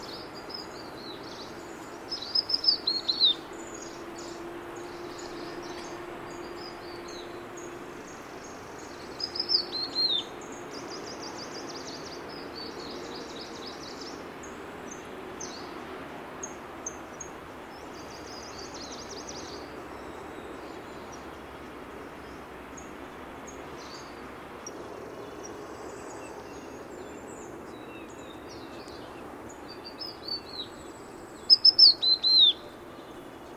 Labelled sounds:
Chinese Fulvetta (Fulvetta striaticollis)
- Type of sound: song
- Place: Ganggongling Pass, Jiuzhaigou-Songpan highway, Sichuan, China
- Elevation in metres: 3600
- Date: 2015-05-31 09:30